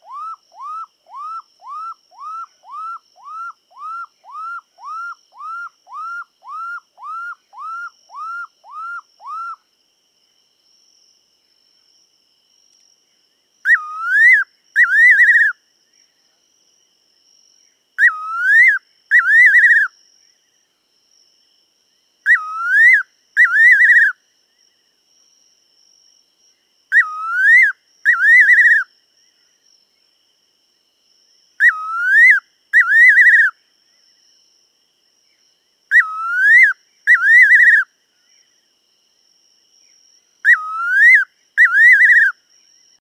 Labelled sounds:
Fiery-necked Nightjar (Caprimulgus pectoralis)
- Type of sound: song